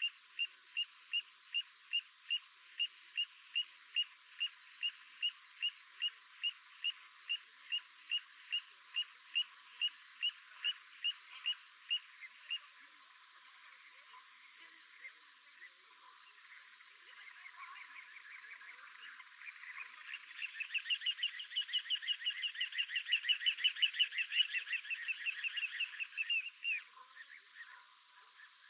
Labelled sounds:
Little Ringed Plover (Charadrius dubius)
- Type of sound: call